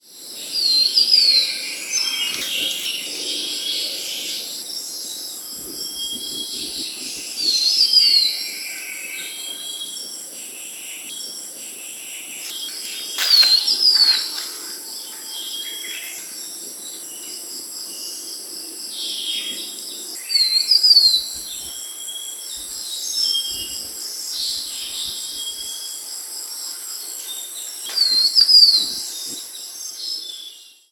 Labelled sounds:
Green Iora (Aegithina viridissima)
- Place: Krung Ching, Khao Luang National Park, Thailand
- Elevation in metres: 260
- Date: 2023-01-31 08:00